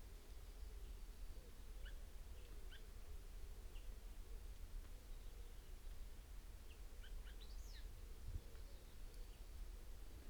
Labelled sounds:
Eurasian Blackcap (Sylvia atricapilla)
- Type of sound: song